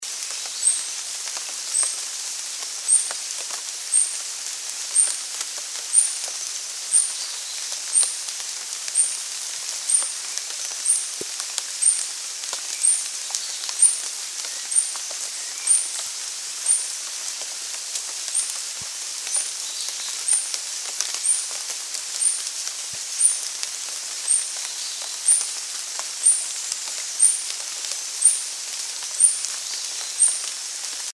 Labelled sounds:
Gould's Jewelfront (Heliodoxa aurescens)
- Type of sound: song?
- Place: Shiripuno Amazon Lodge, Huaorani reserve, border of Orellana and Pastaza, Ecuador
- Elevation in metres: 220
- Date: 2007-05-10 09:52